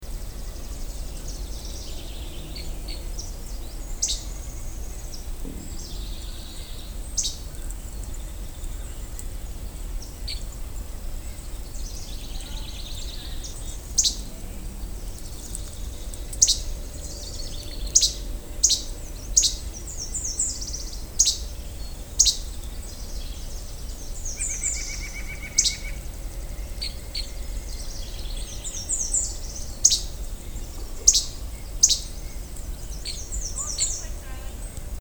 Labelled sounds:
Least Flycatcher (Empidonax minimus)
- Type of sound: song
- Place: Oakport Township (near Fargo), Cass County, North Dakota, United States
- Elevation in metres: 280
- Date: 2018-05-13 15:30
- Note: A close and active least flycatcher singing with some unusual grunt-type calls. Unsure of ID of background warbler but surmising it is a Cape May warbler. Some nearby voices